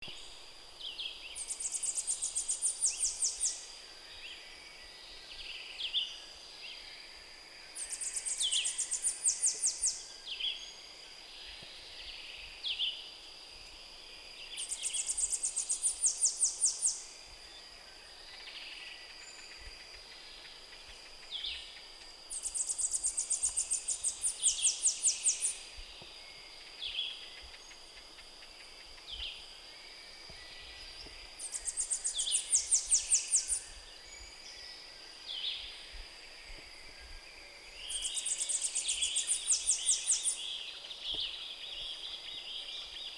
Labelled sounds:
Bananaquit (Coereba flaveola)
- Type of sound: song
- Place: Sucupira - Santa Cruz Cabrália, Bahia, Brazil
- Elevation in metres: 80
- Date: 2013-10-16 07:00